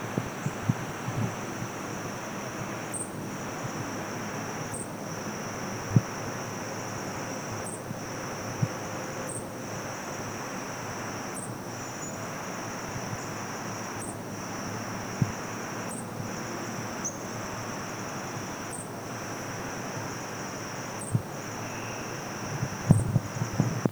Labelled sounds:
Promeca perakana
- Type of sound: calling song
- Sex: male
- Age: adult
- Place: Selangor, Ulu Gombak Field Study Centre, 20 km NW Kuala Lumpur, Malaysia
- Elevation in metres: 260
- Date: 1989-02-13
- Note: Filename: prpe8902.wav; tape: TDK SA-X90 IECII/TypeII; tape no.: S1/89A